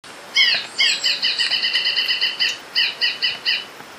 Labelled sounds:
Grey-hooded Flycatcher (Mionectes rufiventris)
- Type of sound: song
- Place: Cocalzinho de Goiás, Goiás, Parque Estadual dos Pirineus, Brazil
- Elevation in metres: 1200
- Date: 2018-01-18 10:02
- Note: Resquício de mata atlântica